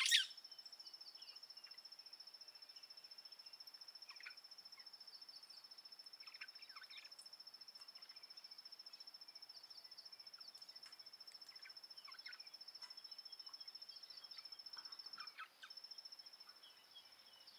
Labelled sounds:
White-browed Sparrow-Weaver (Plocepasser mahali)
- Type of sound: call